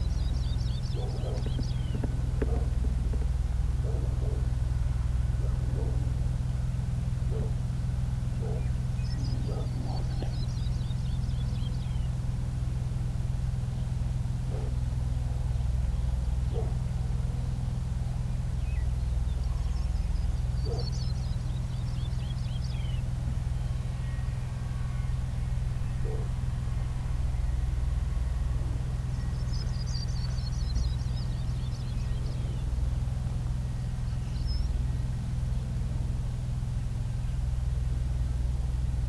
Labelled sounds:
Sprague's Pipit (Anthus spragueii)
- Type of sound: song